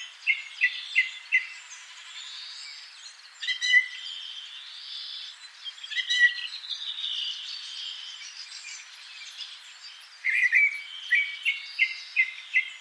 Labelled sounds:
Song Thrush (Turdus philomelos)
- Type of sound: song